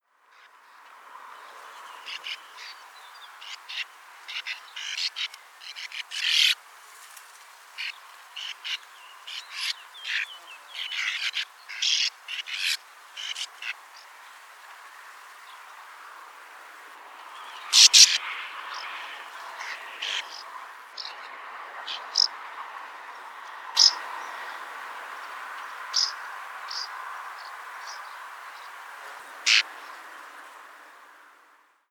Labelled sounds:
Sand Martin (Riparia riparia)
- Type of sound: call
- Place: Palude di Pellegrina, Verona, Veneto, Italy
- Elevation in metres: 20
- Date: 2012-06-10 11:00